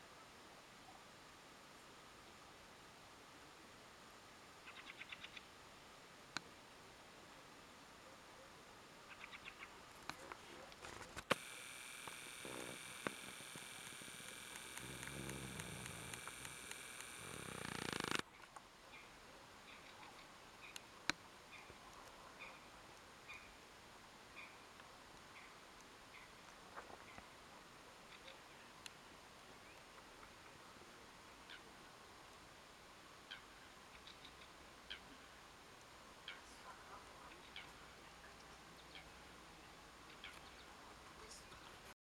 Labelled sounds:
Fieldfare (Turdus pilaris)
- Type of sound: song